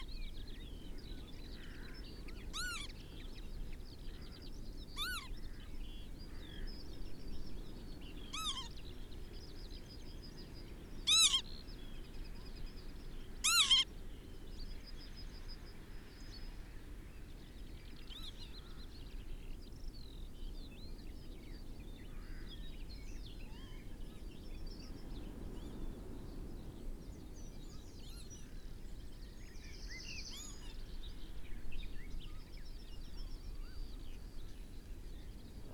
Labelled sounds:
Northern Lapwing (Vanellus vanellus)
- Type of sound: call
- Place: Ryedale District (near Helperthorpe), North Yorkshire, England, United Kingdom
- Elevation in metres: 80
- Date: 2013-05-20 05:37